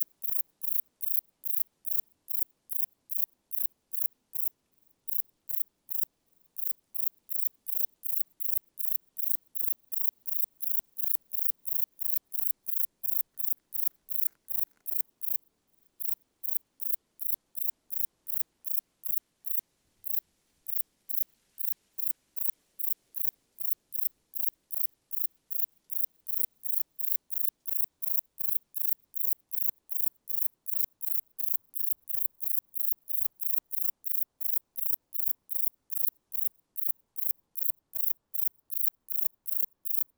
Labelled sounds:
Grey Bush-Cricket (Platycleis albopunctata)